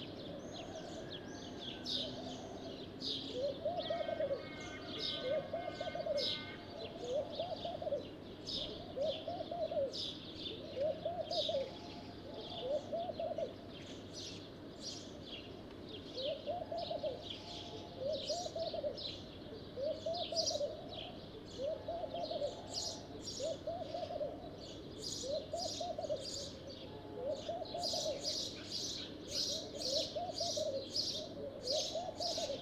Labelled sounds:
Laughing Dove (Spilopelia senegalensis)
- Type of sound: song